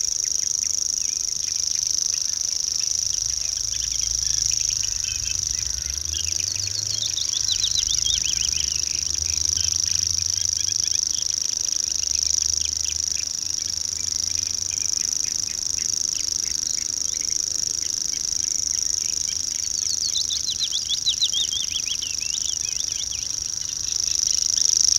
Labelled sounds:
Common Grasshopper Warbler (Locustella naevia)
- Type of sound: song